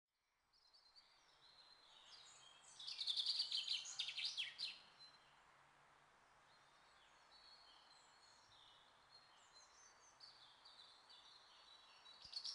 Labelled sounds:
Common Chaffinch (Fringilla coelebs)
- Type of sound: call, song
- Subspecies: gengleri
- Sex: male
- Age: adult
- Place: Peak Vale, Buxton, Derbyshire, England, United Kingdom
- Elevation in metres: 320
- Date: 2021-02-25 16:30